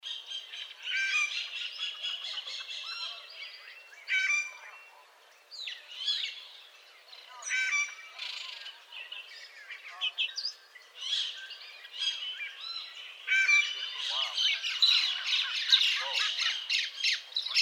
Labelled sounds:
Mexican Cacique (Cassiculus melanicterus)
- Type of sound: call, song
- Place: nr Puerto Arista, Chiapas, Mexico
- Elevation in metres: 10
- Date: 2015-03-30 08:40